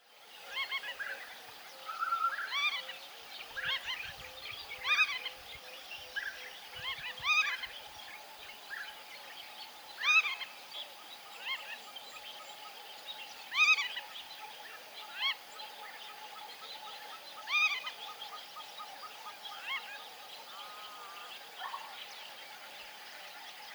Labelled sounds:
African Wattled Lapwing (Vanellus senegallus)
- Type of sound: call
- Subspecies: senegallus
- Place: Lagune de Somone, Thiès, Senegal
- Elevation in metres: 0
- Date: 2017-10-10 07:30
- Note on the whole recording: Not sure about the background singer at 0:01.5 - ideas welcome (Orange-breasted Bushshrike?)